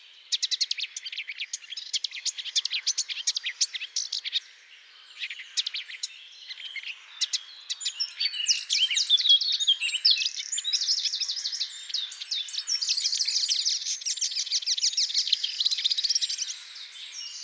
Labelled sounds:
Marsh Warbler (Acrocephalus palustris)
- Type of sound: imitative song, mimicry, song
- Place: Dampierre-en-Yvelines, Yvelines, Île-de-France, France
- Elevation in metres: 100
- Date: 2019-05-31 08:30